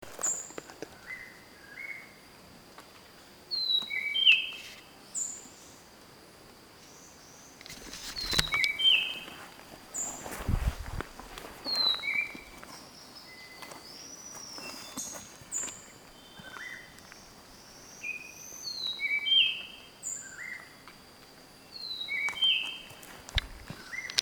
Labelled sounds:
White-breasted Wood Wren (Henicorhina leucosticta)
- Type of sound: song
- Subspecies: tropaea
- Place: Parque Nacional La Muralla, Olancho, Honduras
- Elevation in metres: 900
- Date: 2016-07-28 08:00